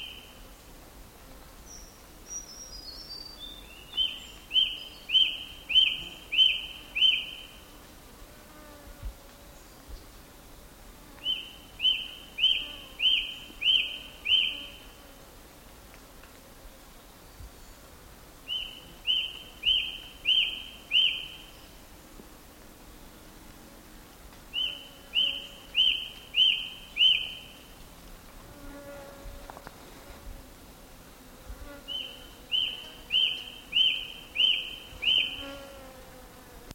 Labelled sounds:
Rusty-breasted Cuckoo (Cacomantis sepulcralis)
- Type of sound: song